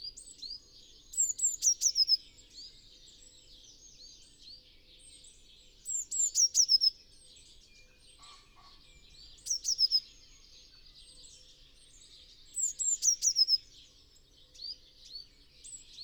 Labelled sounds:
Eurasian Blue Tit (Cyanistes caeruleus)